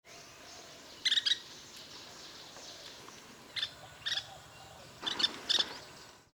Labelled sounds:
Grey-capped Pygmy Woodpecker (Yungipicus canicapillus)
- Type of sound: call
- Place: Prey Veng, Preah Vihear, Cambodia
- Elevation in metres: 90
- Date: 2012-12-26 08:45